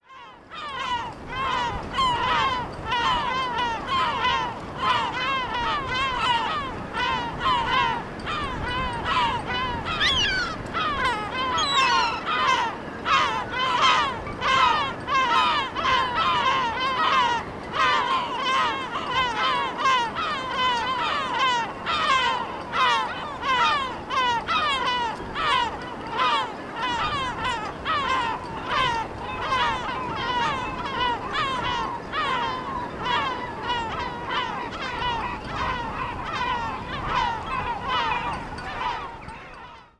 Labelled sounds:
Yellow-legged Gull (Larus michahellis)
- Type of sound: call, flight call
- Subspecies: michahellis
- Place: Iles du Frioul, Marseille, Bouches-du-Rhône, Provence-Alpes-Côte d'Azur, France
- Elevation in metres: 2
- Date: 2015-10-03 09:15
- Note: A group of adults with a few juveniles in flight. The juvenile that can be heard little after 0:09 reacts to an attack from an (sub)adult